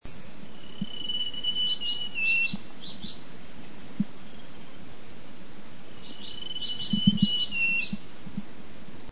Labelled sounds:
Dark-backed Sibia (Heterophasia melanoleuca)
- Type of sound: song?
- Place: Doi Ang Khang, Thailand